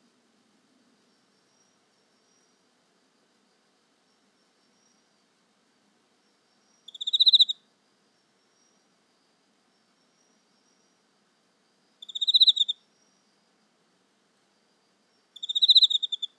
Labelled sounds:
Teleogryllus emma
- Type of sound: calling song